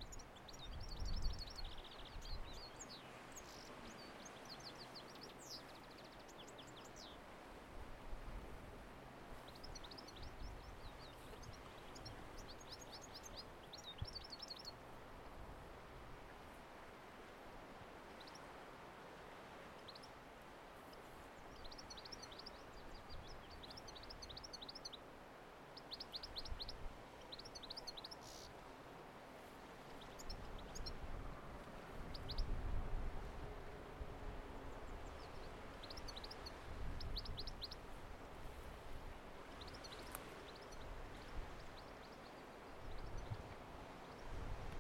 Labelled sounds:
European Goldfinch (Carduelis carduelis)
- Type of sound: song